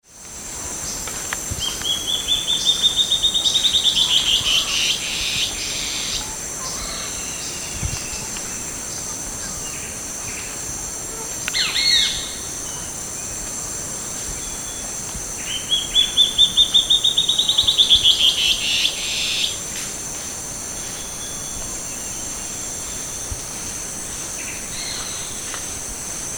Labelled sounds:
Band-tailed Antbird (Hypocnemoides maculicauda)
- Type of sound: song
- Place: Peru Muyuna Lodge, Loreto, Peru
- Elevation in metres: 95
- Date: 2011-08-04 8:38